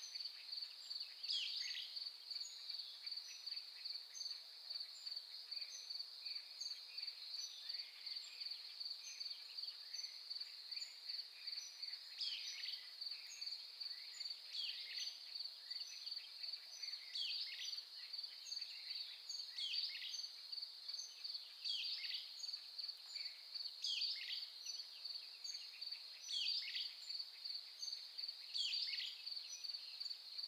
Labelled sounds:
Sulphur-bellied Flycatcher (Myiodynastes luteiventris)
- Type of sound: dawn song